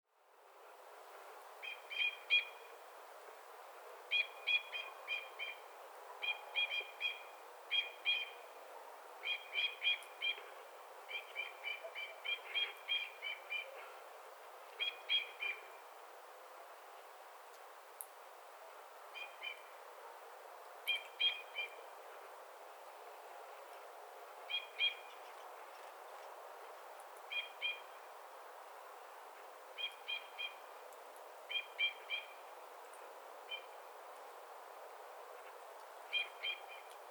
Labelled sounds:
Two-barred Crossbill (Loxia leucoptera)
- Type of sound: call
- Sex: male
- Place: Gmina Lipowiec Kościelny, mławski, mazowieckie, Poland
- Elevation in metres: 160
- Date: 2014-02-06 10:00